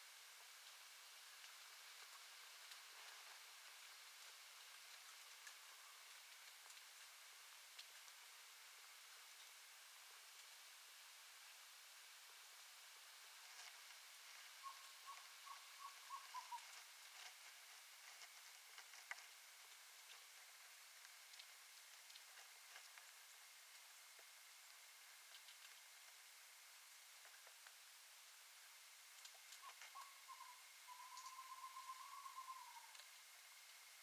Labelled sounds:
Western Screech Owl (Megascops kennicottii)
- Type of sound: song